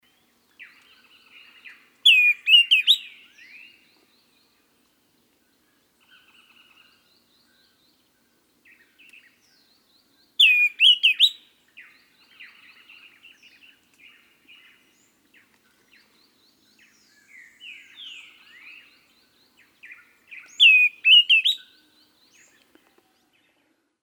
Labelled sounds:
Greenish Schiffornis (Schiffornis virescens)
- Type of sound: song
- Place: Reserva Volta Velha, Itapoá, SC, Brazil
- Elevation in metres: 10
- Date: 2002-08-30 06:59
- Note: Humid forest on white sand